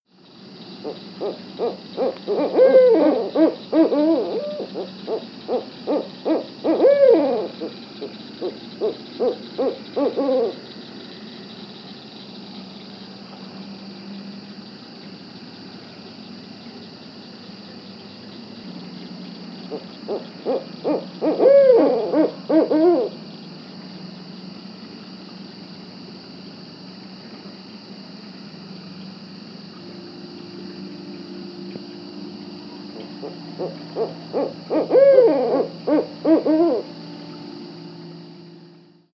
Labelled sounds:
Barred Owl (Strix varia)
- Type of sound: duet, song
- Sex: female, male
- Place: Plauche camp, Plaucheville, Avoyelles Parish, Louisiana, United States
- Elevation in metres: 10
- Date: 2017-03-31 21:00
- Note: combined recording; Field Number: LA2017 JRS 02 & LA2017 JRS 03